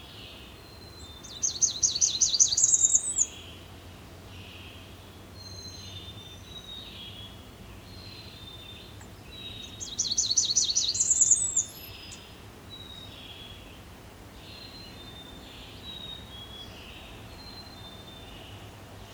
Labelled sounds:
Blackburnian Warbler (Setophaga fusca)
- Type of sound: song